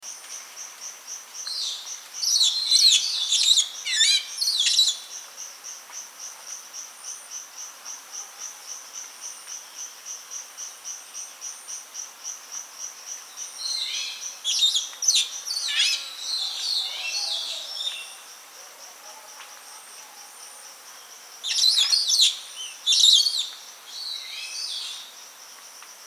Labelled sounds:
Brown-headed Parrot (Poicephalus cryptoxanthus)
- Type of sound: song
- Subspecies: tanganyikae
- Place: Ngezi Forest, Pemba, Tanzania
- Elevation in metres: 30
- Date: 2017-10-19 16:10